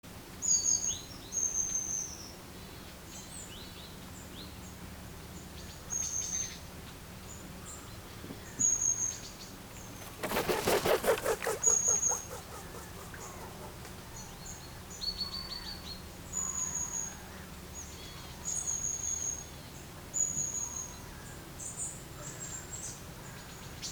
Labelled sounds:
Long-tailed Tit (Aegithalos caudatus)
- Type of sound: call
- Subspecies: caudatus
- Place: Kilemarskiy Rayon, Mari El Republic, Russian Federation
- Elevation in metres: 60
- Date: 2019-09-07 05:00